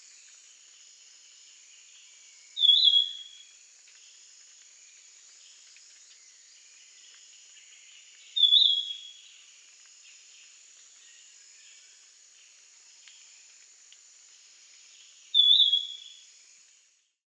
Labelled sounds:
Bornean Black-capped Babbler (Pellorneum capistratoides)
- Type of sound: song